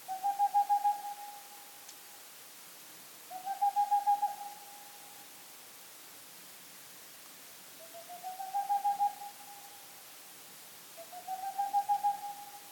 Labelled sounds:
Boreal Owl (Aegolius funereus)
- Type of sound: song